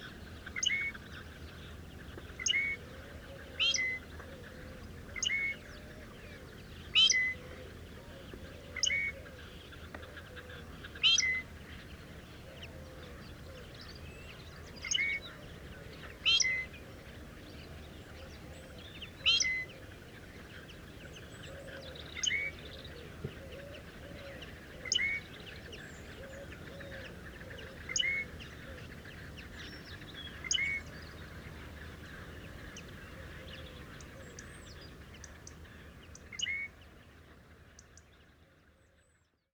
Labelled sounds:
Iberian Grey Shrike (Lanius meridionalis)
- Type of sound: call